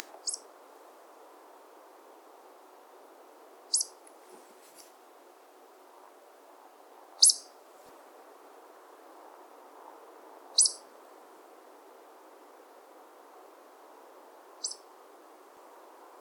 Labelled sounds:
Eurasian Woodcock (Scolopax rusticola)
- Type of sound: song
- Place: Bludesch (near Thüringen), Bludenz, Vorarlberg, Austria
- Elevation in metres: 500
- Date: 2014-04-01 20:30